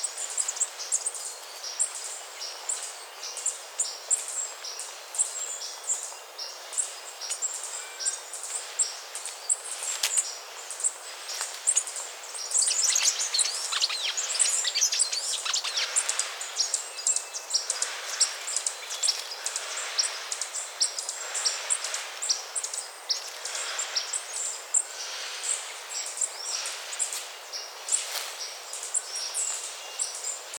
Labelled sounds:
Yellow-thighed Brushfinch (Atlapetes tibialis)
- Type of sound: call